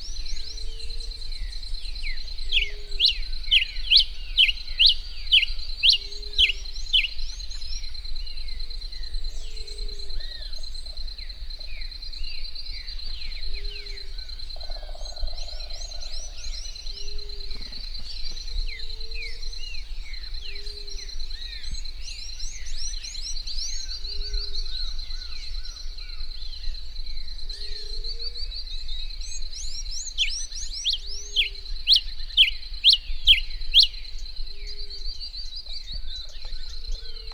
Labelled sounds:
Ruby-crowned Tanager (Tachyphonus coronatus)
- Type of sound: song